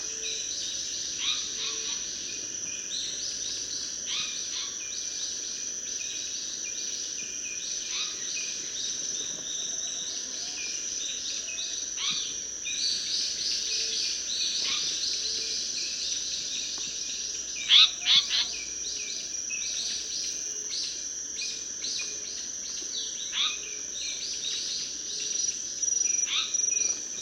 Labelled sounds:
Japanese Paradise Flycatcher (Terpsiphone atrocaudata)
- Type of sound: call